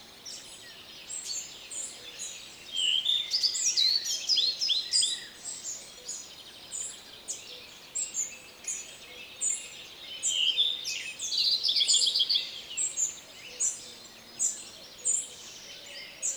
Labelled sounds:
Common Redstart (Phoenicurus phoenicurus)
- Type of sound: song